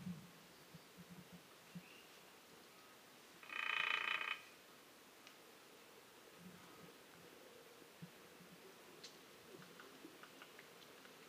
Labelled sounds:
Ladder-backed Woodpecker (Dryobates scalaris)
- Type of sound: drumming